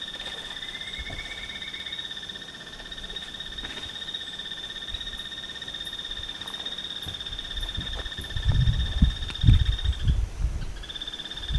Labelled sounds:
Santa Marta Tapaculo (Scytalopus sanctaemartae)
- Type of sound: song